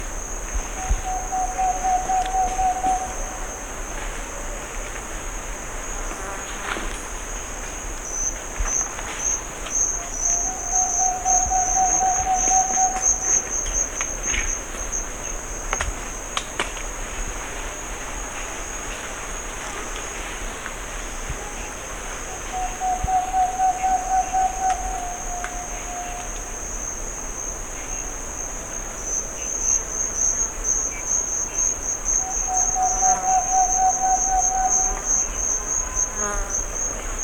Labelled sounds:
Thrush-like Antpitta (Myrmothera campanisona)
- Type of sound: song
- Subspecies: campanisona
- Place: Rio Grande, Sierra de Imataca, Bolivar, Venezuela
- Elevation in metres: 320
- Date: 1994-07-15
- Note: Responding to playback, two birds